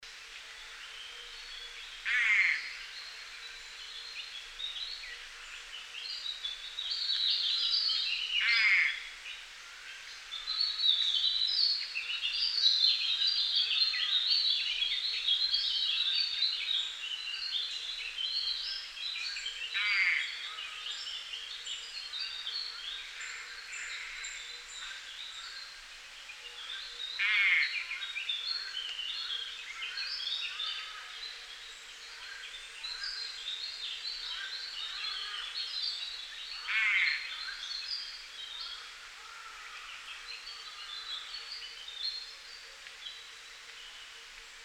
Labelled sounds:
Broad-billed Roller (Eurystomus glaucurus)
- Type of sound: call
- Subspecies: suahelicus
- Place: Ngezi Forest, Pemba, Tanzania
- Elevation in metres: 30
- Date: 1999-09-15 17:00